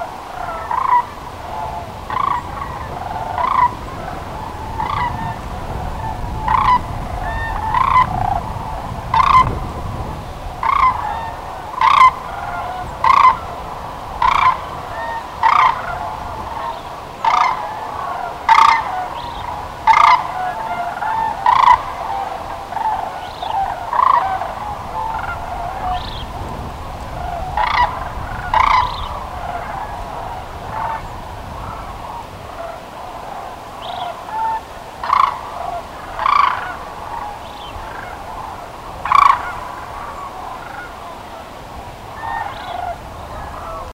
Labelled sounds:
Sandhill Crane (Antigone canadensis)
- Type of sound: call